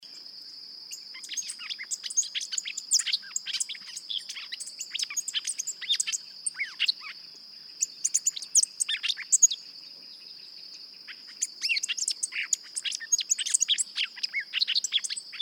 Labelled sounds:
Green-chinned Euphonia (Euphonia chalybea)
- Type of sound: song
- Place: Brazil Intervales State Park. Residential area, Brazil
- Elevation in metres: 830
- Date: 2004-04-05 17:23